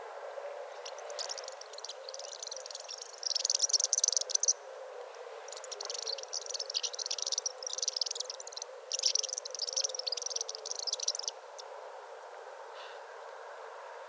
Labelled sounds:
Common Grasshopper Warbler (Locustella naevia)
- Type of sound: song, subsong
- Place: Arrondissement de Poitiers (near Beaumont Saint-Cyr), Vienne, Nouvelle-Aquitaine, France
- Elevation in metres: 130
- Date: 2014-08-16 08:00
- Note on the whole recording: First year bird or adult singing, subsong ?